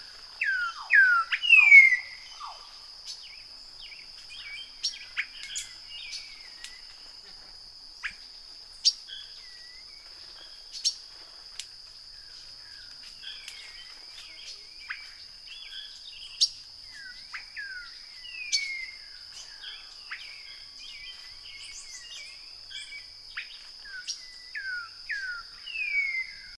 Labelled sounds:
Blue-grey Saltator (Saltator coerulescens)
- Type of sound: song